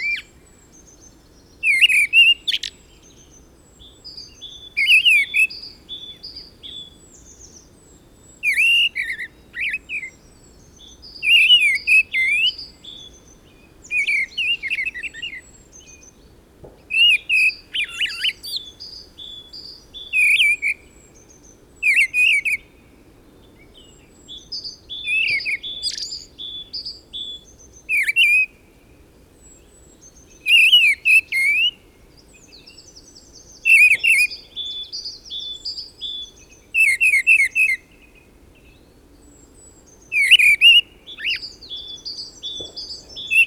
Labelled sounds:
Mistle Thrush (Turdus viscivorus)
- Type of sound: song